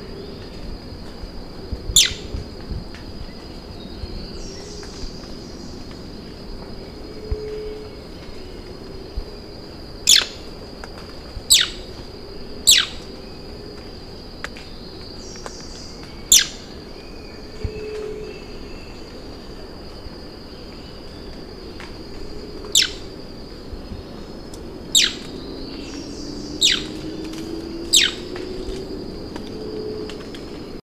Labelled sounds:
White-bearded Manakin (Manacus manacus)
- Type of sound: call